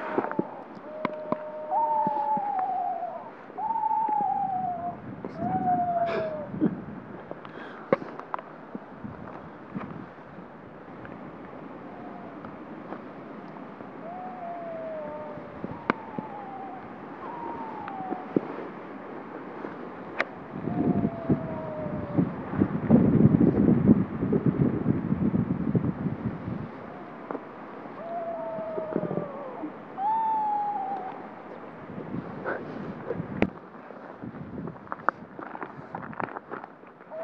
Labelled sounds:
Zino's Petrel (Pterodroma madeira)